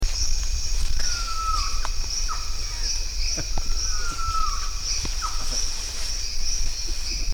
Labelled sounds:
Pavonine Quetzal (Pharomachrus pavoninus)
- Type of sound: song
- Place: Amazon Manu Lodge, Peru
- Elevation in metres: 280
- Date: 2005-10-31 10:30